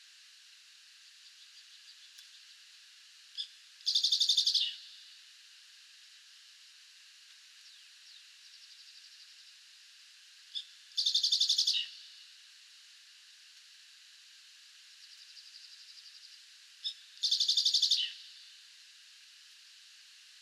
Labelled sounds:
Canyon Towhee (Melozone fusca)
- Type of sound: dawn song